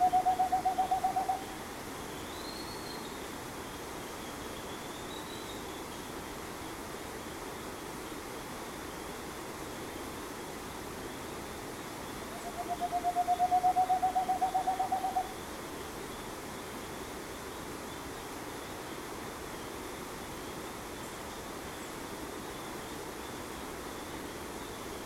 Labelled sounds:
Moustached Antpitta (Grallaria alleni)
- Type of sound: song